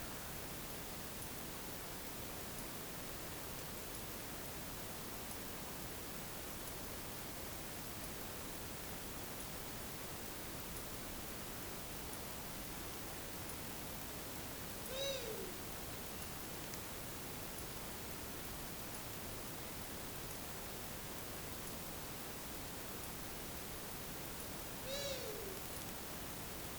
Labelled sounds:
Long-eared Owl (Asio otus)
- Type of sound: song